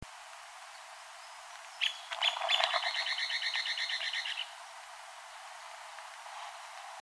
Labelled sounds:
White-spotted Woodpecker (Veniliornis spilogaster)
- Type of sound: song
- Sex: male
- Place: Santo Antônio do Pinhal, São Paulo, Brazil
- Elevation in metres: 1000
- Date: 2011-06-25 10:30